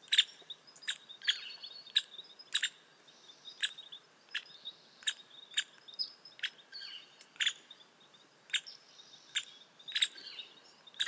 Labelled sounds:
Nuttall's Woodpecker (Dryobates nuttallii)
- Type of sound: call